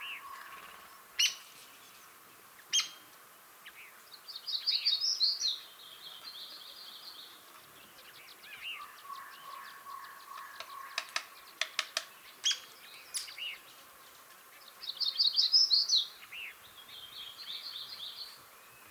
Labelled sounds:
Arizona Woodpecker (Leuconotopicus arizonae)
- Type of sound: call